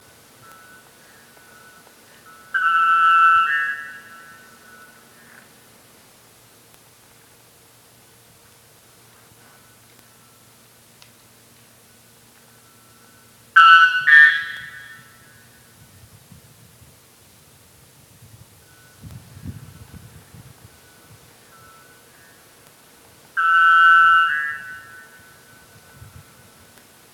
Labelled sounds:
White Bellbird (Procnias albus)
- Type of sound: song
- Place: Upper escalera, Bolivar, Venezuela
- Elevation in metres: 1000
- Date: 2002-08-01 10:30
- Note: ID certainty 100%. (Archiv. tape 157 side B track 17 seq. A)